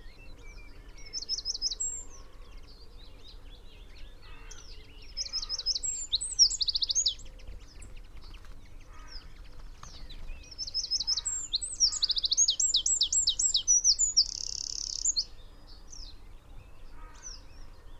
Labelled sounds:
Eurasian Wren (Troglodytes troglodytes)
- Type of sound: song